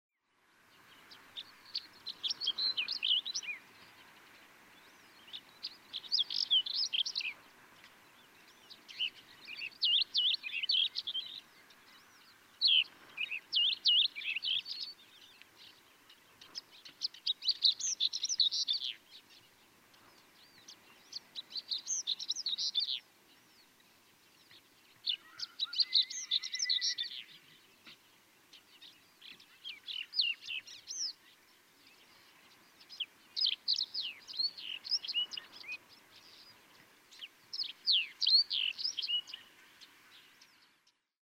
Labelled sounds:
Hume's Short-toed Lark (Calandrella acutirostris)
- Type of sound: song
- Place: SE shore of Koko Nor, Qinghai, China
- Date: 2019-07-10 15:30
- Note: Song from the sky